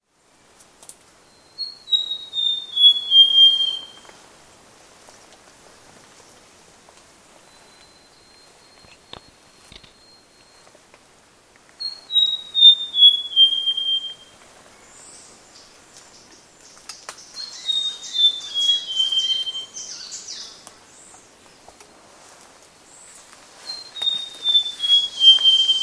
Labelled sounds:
Papuan Logrunner (Orthonyx novaeguineae)
- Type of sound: song
- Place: Tari Gap, above 'Ambua Lodge', Southern Highlands, Papua New Guinea
- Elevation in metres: 2700
- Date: 2010-09-17 13:30